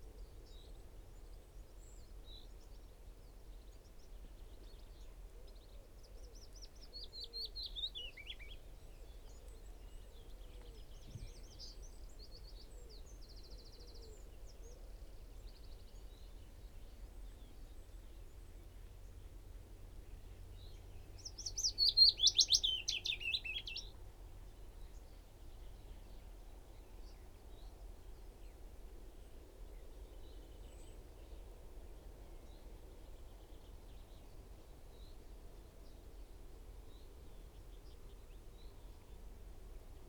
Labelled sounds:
Willow Warbler (Phylloscopus trochilus)